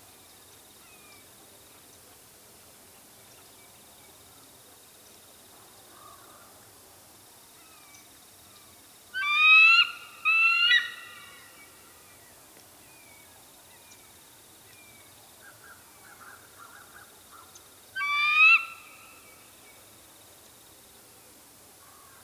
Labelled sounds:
Bald Eagle (Haliaeetus leucocephalus)